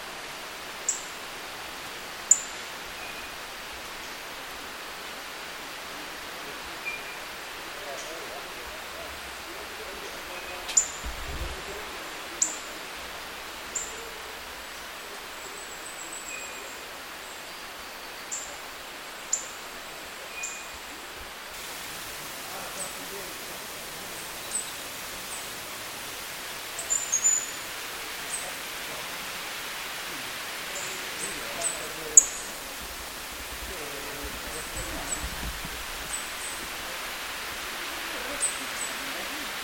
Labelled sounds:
Black-fronted Flowerpecker (Dicaeum igniferum)
- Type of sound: call, song
- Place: Apui, Alor, Indonesia
- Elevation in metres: 1100
- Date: 2014-10-10 11:30